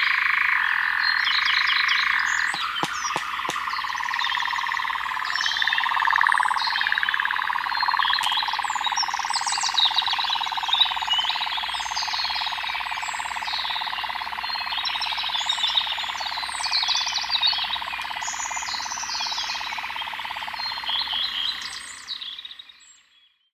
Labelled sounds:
European Nightjar (Caprimulgus europaeus)